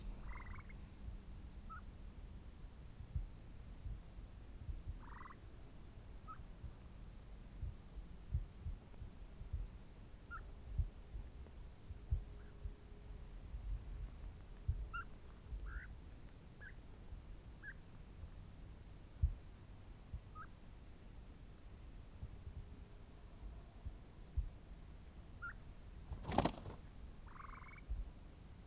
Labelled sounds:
White-bellied Seedsnipe (Attagis malouinus)
- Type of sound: alarm call, call
- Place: Primavera (near Agua Santa), Tierra del Fuego, Magallanes y la Antártica Chilena, Chile
- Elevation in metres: 40
- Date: 2023-06-05 16:00
- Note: Winter flocks descend to lowlands (North and Central Tierra del Fuego)